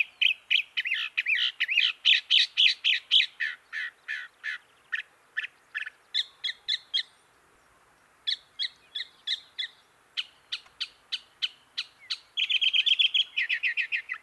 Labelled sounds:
Northern Mockingbird (Mimus polyglottos)
- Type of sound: song